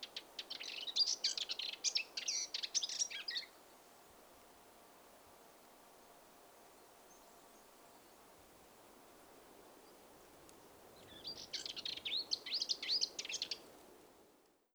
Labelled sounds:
Eastern Subalpine Warbler (Curruca cantillans)
- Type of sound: song